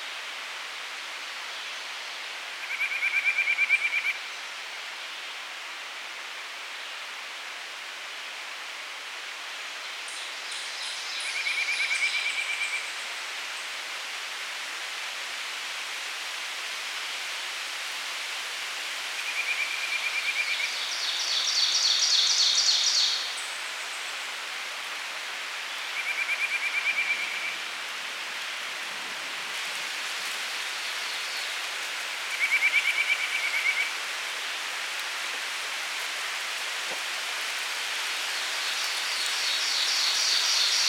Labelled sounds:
White-breasted Nuthatch (Sitta carolinensis)
- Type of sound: song